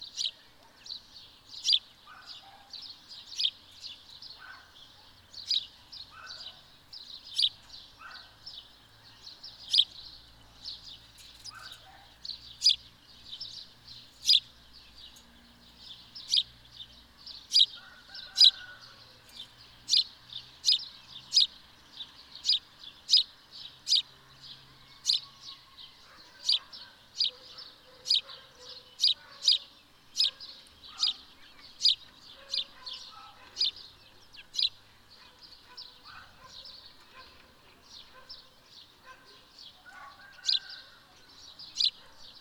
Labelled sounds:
House Sparrow (Passer domesticus)
- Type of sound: song
- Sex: male
- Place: Montmartin-en-Graignes, Manche, Normandie, France
- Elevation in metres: 30
- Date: 2019-04-24 18:00